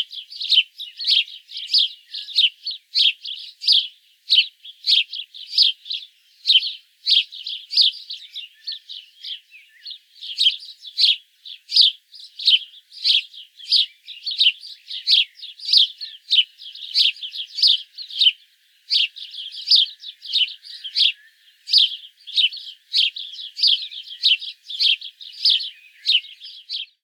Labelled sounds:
House Sparrow (Passer domesticus)
- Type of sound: song